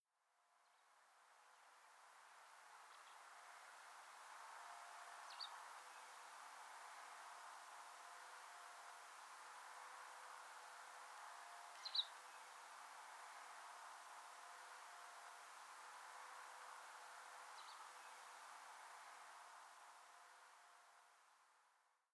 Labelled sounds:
White Wagtail (Motacilla alba)
- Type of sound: flight call, nocturnal flight call
- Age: adult
- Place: Ida Gerhard, Netherlands
- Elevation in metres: 10
- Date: 2021-03-03 05:27